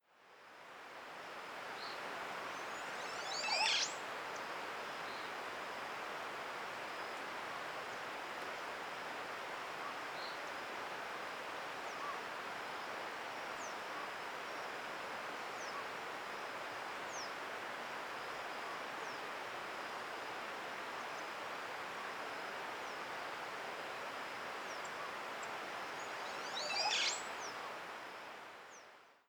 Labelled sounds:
Montezuma Oropendola (Psarocolius montezuma)
- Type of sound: song
- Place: Rio Macho Lodge, Orosi, Costa Rica
- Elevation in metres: 1200
- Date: 2017-11-09 06:00
- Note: SennheiserME66-K6/ZOOM H2n ; High Pass Filter 1500Hz 6db